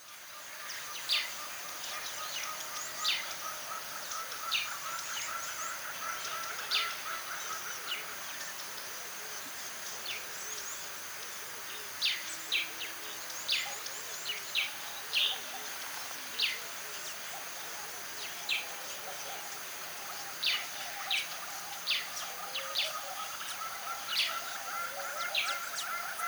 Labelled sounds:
Northern Grey-headed Sparrow (Passer griseus)
- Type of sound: call
- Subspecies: griseus
- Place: Foret de Bokhol, Dagana, Senegal
- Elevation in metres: 10
- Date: 2018-10-06 08:30